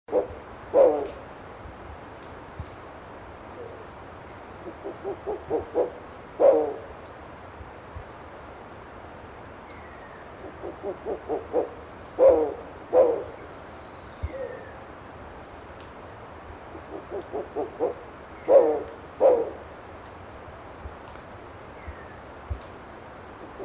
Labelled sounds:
Rufous-banded Owl (Strix albitarsis)
- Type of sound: song
- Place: Bosque Cachil, Peru
- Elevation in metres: 2500
- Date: 2010-07-07
- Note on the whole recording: In response to playback.. Two HOO! notes at end rather than only one